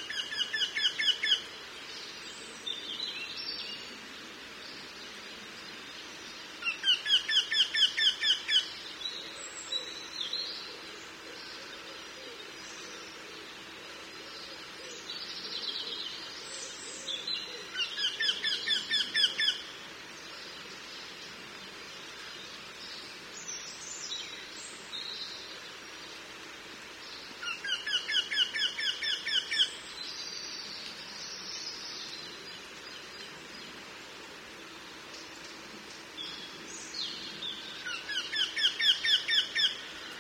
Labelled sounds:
Eurasian Wryneck (Jynx torquilla)
- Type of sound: song